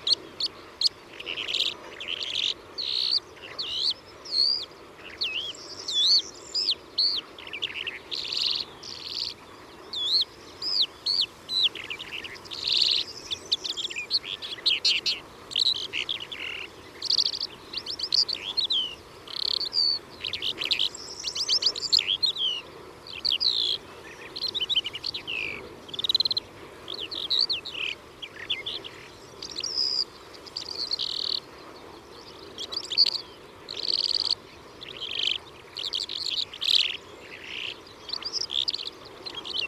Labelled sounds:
Calandra Lark (Melanocorypha calandra)
- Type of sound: song